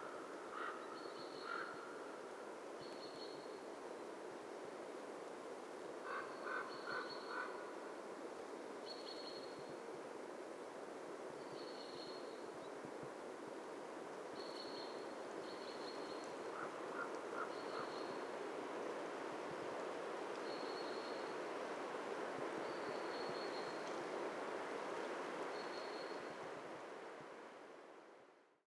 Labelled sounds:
Northern Raven (Corvus corax)